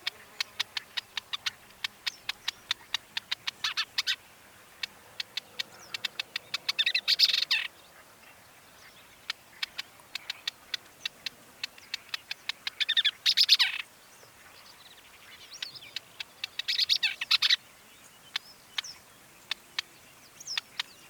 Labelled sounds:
Sykes's Warbler (Iduna rama)